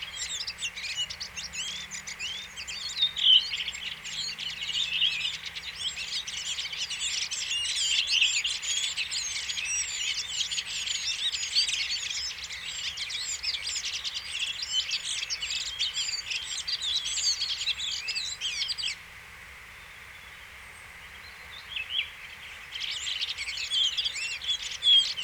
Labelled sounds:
Redwing (Turdus iliacus)